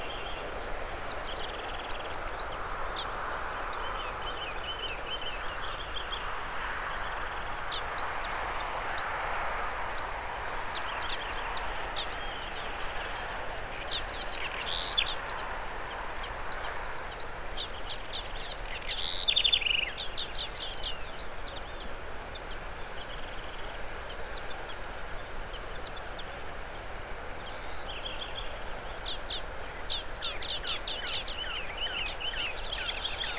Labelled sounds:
Common Waxbill (Estrilda astrild)
- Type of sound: call
- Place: Arraial do Cabo, Rio de Janeiro 0 -, Brazil
- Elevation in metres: 100
- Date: 2004-07-27 07:00